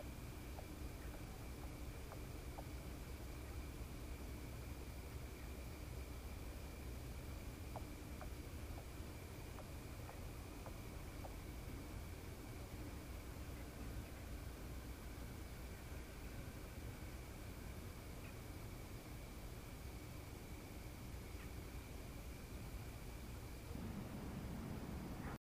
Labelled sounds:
Red-necked Nightjar (Caprimulgus ruficollis)